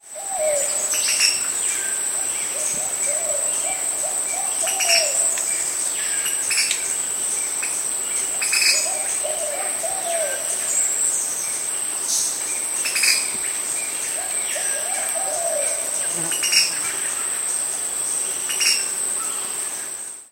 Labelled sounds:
White-eyed Tody-Tyrant (Hemitriccus zosterops)
- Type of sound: call, song
- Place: Roura, Beauséjour, French Guiana
- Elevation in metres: 110
- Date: 2019-09-15 10:30